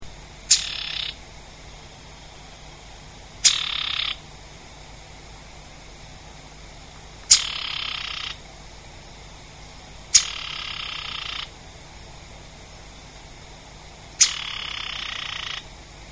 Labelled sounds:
Rufous-capped Spinetail (Synallaxis ruficapilla)
- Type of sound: call
- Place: Parque do Zizo, Sao Paulo State, Brazil
- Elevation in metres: 630
- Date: 2005-12-01 16:35